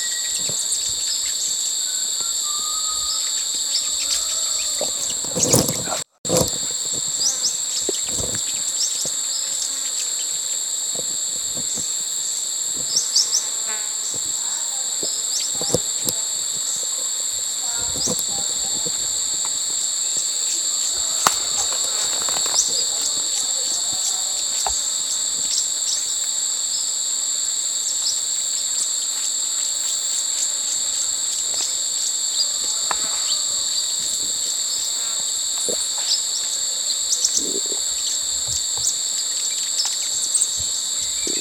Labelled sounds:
Purple-throated Sunbird (Leptocoma sperata)
- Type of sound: call